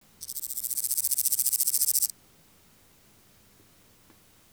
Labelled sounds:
Lesser Mottled Grasshopper (Stenobothrus stigmaticus)
- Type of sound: calling song
- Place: N.P.Veluwezoom, Beekhuizerhei, Netherlands
- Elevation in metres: 85
- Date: 1992-09-09